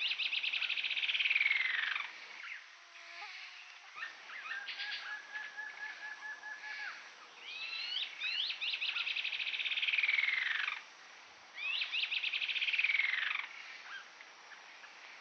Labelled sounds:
Bluish-slate Antshrike (Thamnomanes schistogynus)